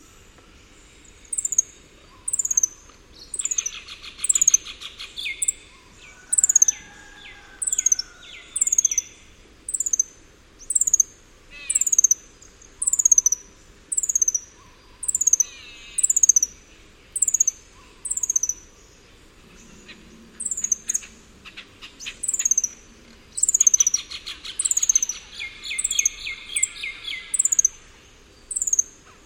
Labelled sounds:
Red Fody (Foudia madagascariensis)
- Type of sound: song
- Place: Port Glaud, Seychelles
- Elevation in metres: 500
- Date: 2017-10-27 08:00